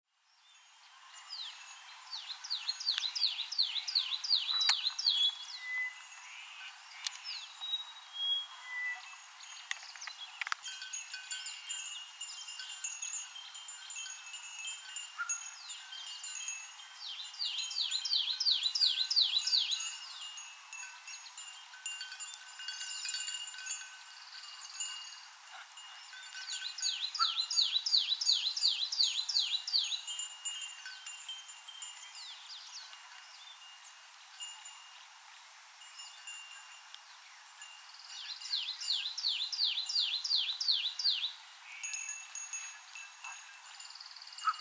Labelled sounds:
Golden-breasted Bunting (Emberiza flaviventris)
- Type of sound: song
- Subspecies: kalaharica
- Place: 11km southeast of Lolgorien, Kenya
- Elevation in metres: 1900
- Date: 2017-11-30 17:00